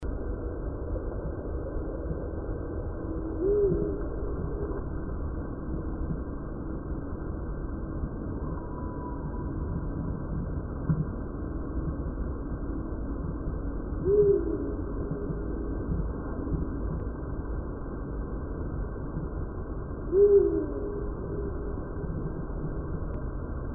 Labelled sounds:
Eurasian Eagle-Owl (Bubo bubo)
- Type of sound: call
- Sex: male
- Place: Fumane, Verona, Veneto, Italy
- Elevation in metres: 380
- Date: 2011-10-17 18:00
- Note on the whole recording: Track amplified; eagle owl's calls until 0:50; after that time only two different males of tawny owl